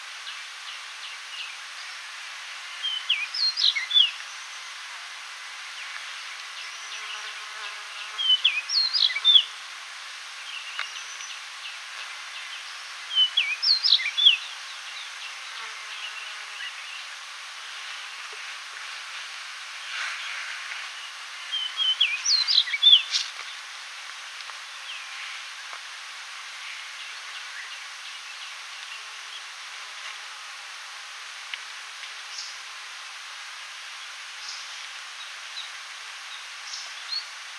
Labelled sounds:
Pied Bush Chat (Saxicola caprata)